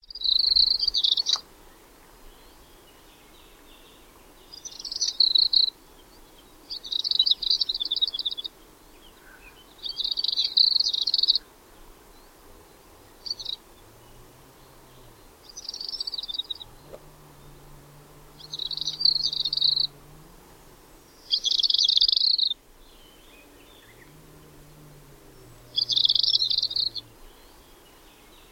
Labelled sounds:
Marmora's Warbler (Curruca sarda)
- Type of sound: song
- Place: Corte, Corsica, France
- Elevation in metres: 550
- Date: 2011-03-31 07:00